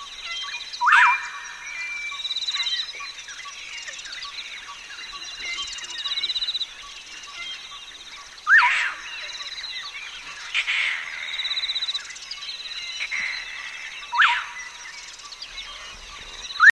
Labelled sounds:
Black-headed Gonolek (Laniarius erythrogaster)
- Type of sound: song